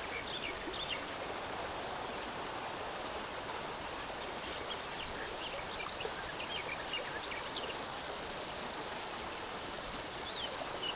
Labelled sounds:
Common Grasshopper Warbler (Locustella naevia)
- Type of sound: song